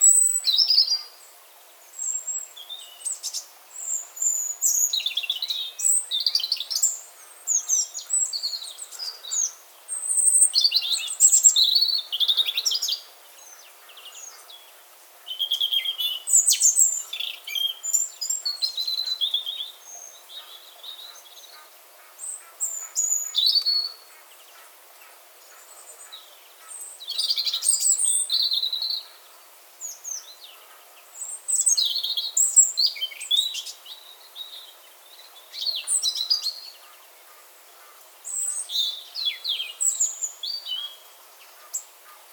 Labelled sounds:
European Robin (Erithacus rubecula)
- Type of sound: song